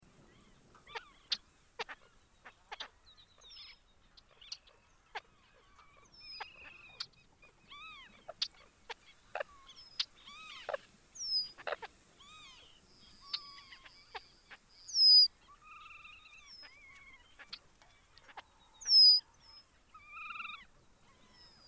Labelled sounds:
Pied-billed Grebe (Podilymbus podiceps)
- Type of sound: call
- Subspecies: podiceps
- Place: Burke County prairie potholes, North Dakota, United States
- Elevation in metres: 750
- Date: 2012-06-08 12:00
- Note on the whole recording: natural vocalizations from a pair of birds at fairly close range on a large prairie pothole. Quiet calls throughout, and a loud chatter duet at around 1m